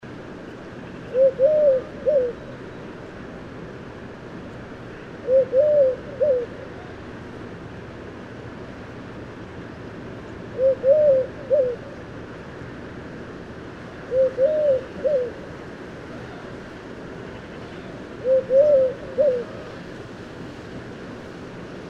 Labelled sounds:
Eurasian Collared Dove (Streptopelia decaocto)
- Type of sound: song
- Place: Estany d'Ivars-Vilasana, El Pla d'Urgell, Catalunya, Spain
- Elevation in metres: 240
- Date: 2018-12-14 13:00